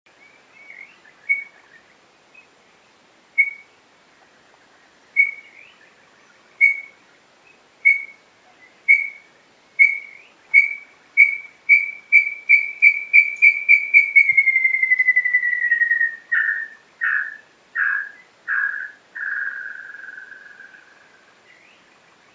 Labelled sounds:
Small-billed Tinamou (Crypturellus parvirostris)
- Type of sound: song
- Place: Santa Rita do Novo Destino, Goiás, Chácara Jayrson, Brazil
- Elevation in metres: 500
- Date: 2017-09-07 05:45